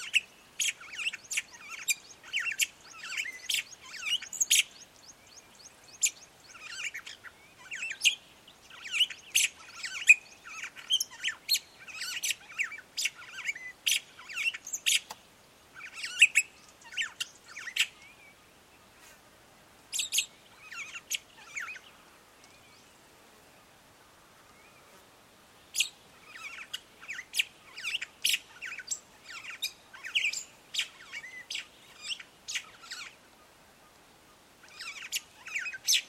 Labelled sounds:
Cape Starling (Lamprotornis nitens)
- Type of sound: song